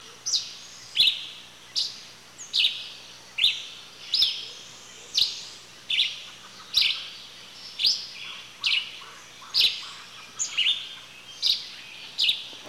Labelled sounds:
Yellow-green Vireo (Vireo flavoviridis)
- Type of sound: song
- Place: El Naranjo area, San Luis Potosí, Mexico
- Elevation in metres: 200
- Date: 2000-06-06 06:00
- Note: ID certainty 100%. (Archiv. tape 104 side A track 49 seq. A)